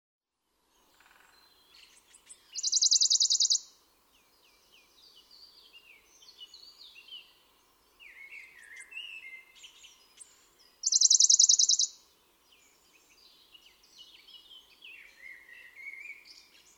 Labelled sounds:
Western Bonelli's Warbler (Phylloscopus bonelli)
- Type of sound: aberrant, song
- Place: Arrondissement Turnhout (near Herselt), Antwerp, Flanders, Belgium
- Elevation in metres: 20
- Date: 2022-05-09 08:00
- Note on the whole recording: Presumably hybrid bird (with Wood Warbler). Vocally, high-pitched intro notes to some song phrases (and atypical rising call note in my other recordings) are indicative of possible hybrid origin